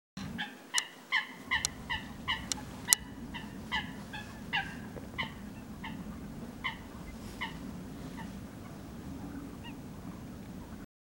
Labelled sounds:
Eurasian Coot (Fulica atra)
- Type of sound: alarm call
- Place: Drăgășani, Municipiul Drăgășani, Județul Vâlcea, Romania
- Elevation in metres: 160
- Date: 2015-03-27 14:30